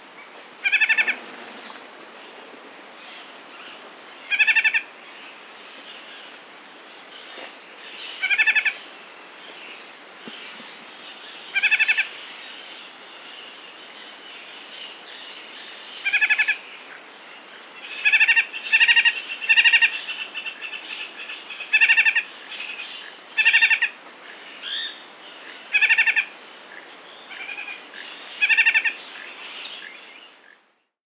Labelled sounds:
Santa Marta Foliage-gleaner (Clibanornis rufipectus)
- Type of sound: song
- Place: Santa Marta, Magdalena, Colombia
- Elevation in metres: 1300
- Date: 2018-12-02 06:30